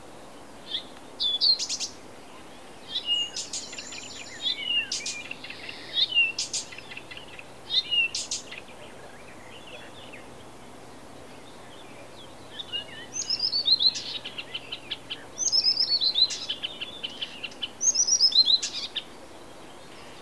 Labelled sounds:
Blyth's Reed Warbler (Acrocephalus dumetorum)